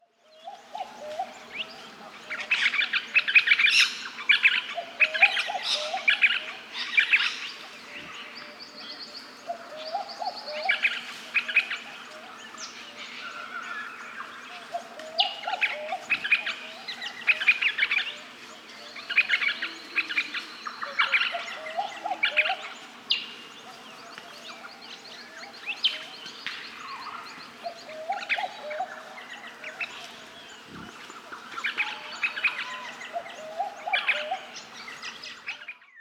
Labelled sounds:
Pale-headed Rosella (Platycercus adscitus)
- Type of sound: call
- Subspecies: adscitus
- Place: Twelve Mile Lagoon, Lakefield National Park, Queensland, Australia
- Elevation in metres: 50
- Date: 2018-09-04 08:00